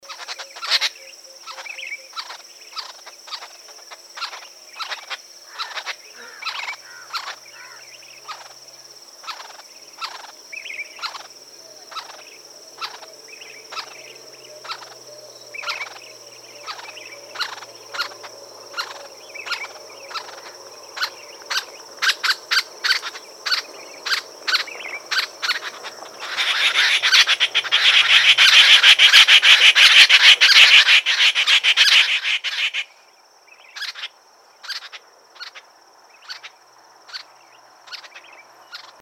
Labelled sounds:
Scaly Babbler (Turdoides squamulata)
- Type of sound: song
- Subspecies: squamulata
- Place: Dakacha general Area, Kilifi County, Kenya
- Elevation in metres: 50
- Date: 2018-12-06 07:15